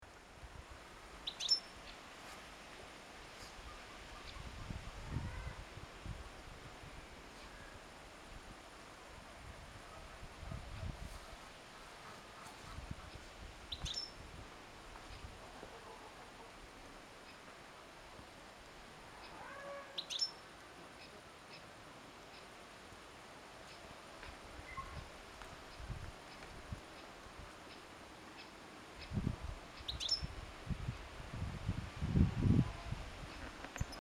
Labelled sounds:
European Goldfinch (Carduelis carduelis)
- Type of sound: call
- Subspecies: carduelis
- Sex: male
- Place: Toky, Pidvolochys'kyi district, Ternopil's'ka oblast, Ukraine
- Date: 2017-09-28 15:05